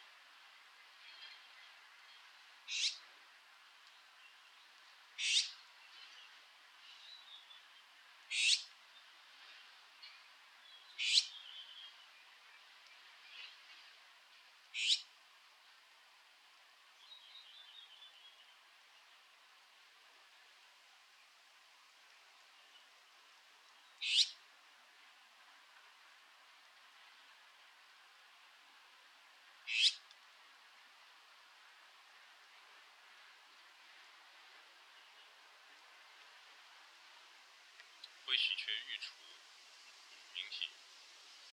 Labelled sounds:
Azure-winged Magpie (Cyanopica cyanus)
- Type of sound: begging call